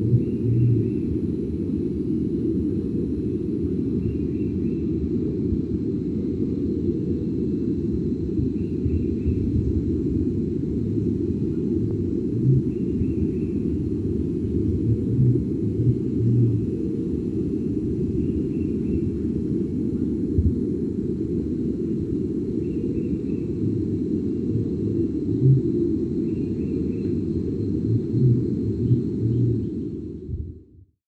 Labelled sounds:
Blue-billed Curassow (Crax alberti)
- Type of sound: booming